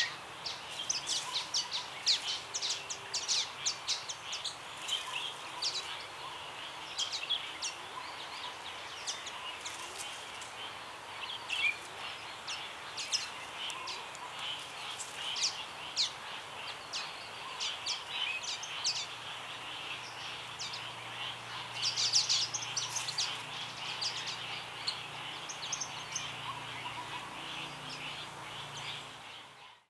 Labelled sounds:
Common Waxbill (Estrilda astrild)
- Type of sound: call